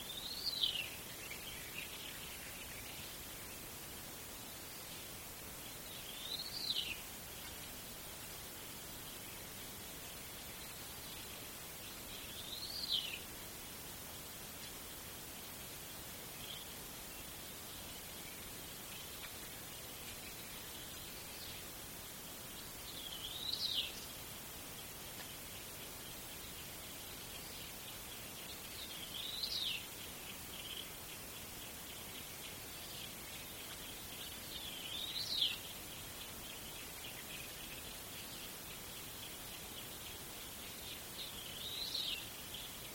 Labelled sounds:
Sunda Bush Warbler (Horornis vulcanius)
- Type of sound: song